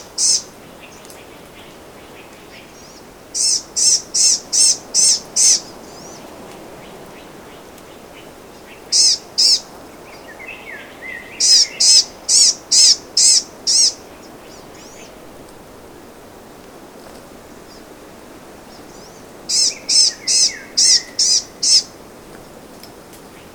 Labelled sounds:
Blue-grey Gnatcatcher (Polioptila caerulea)
- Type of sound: call